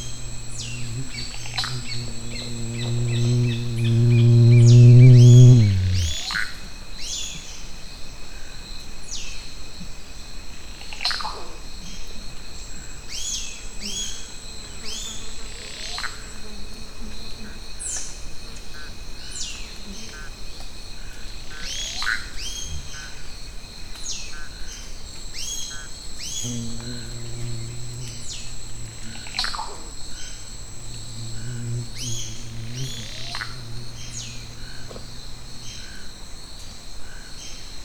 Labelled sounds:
Zimmer's Flatbill (Tolmomyias assimilis)
- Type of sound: song